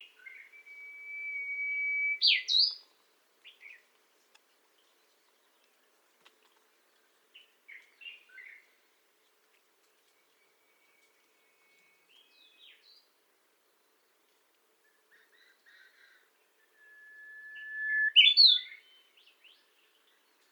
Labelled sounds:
Brown-flanked Bush Warbler (Horornis fortipes)
- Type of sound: song
- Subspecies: davidianus
- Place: Tai Mo Shan, New Territories, Hong Kong, China
- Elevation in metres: 750
- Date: 2007-05-16 07:30
- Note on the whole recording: Dense dwarf bamboo. Normalised, 12dB HP 1kHz